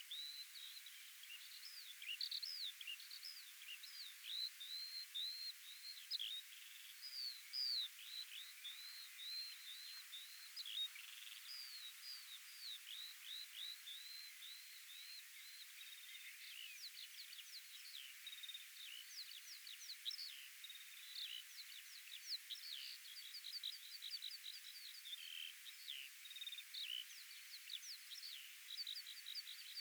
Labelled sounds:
Eurasian Skylark (Alauda arvensis)
- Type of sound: song